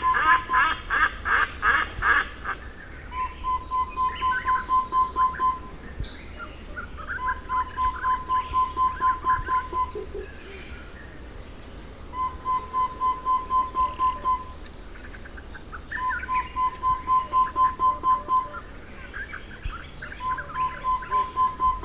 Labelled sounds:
White-spotted Flufftail (Sarothrura pulchra)
- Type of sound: song